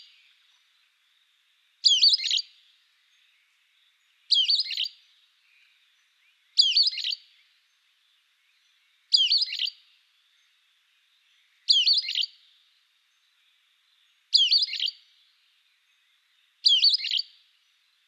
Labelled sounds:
Sulphur-bellied Flycatcher (Myiodynastes luteiventris)
- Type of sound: dawn song